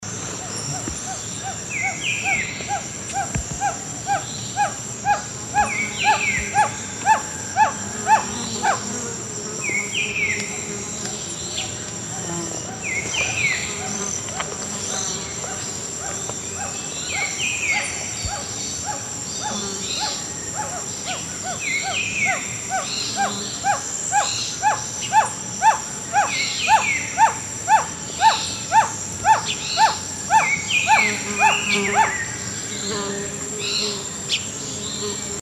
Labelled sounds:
Slaty-tailed Trogon (Trogon massena)
- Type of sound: song
- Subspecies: australis
- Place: Esmeraldas: Humedal de Yalare, Ecuador
- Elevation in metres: 20
- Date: 2000-01-06